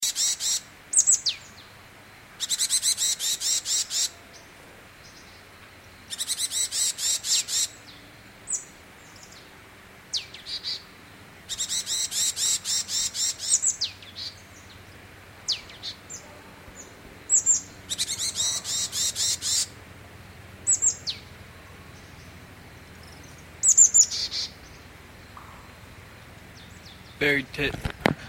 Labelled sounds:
Varied Tit (Sittiparus varius)
- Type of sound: call
- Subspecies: varius
- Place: Pocheon-si, Gyeonggi-do, South Korea
- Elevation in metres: 110
- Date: 2014-10-22 10:00